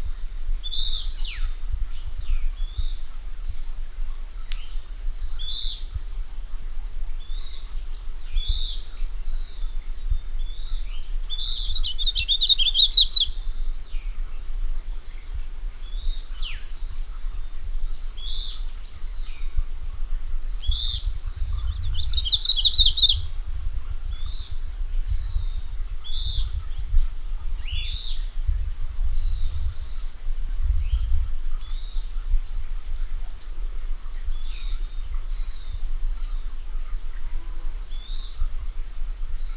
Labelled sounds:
Painted Whitestart (Myioborus pictus)
- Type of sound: song